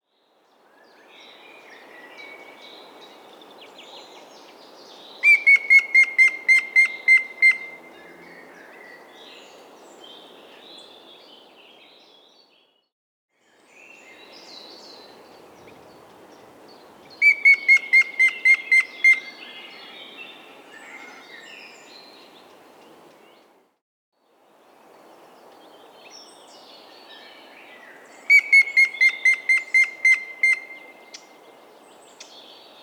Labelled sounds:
Grey-headed Woodpecker (Picus canus)
- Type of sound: song
- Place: Gmina Wyry (near Tychy), Powiat mikołowski, śląskie, Poland
- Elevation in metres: 260
- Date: 2021-05-03 18:15
- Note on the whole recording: Mixed forest, ME 66, Tascam DR-100 MK III. Intervals shortened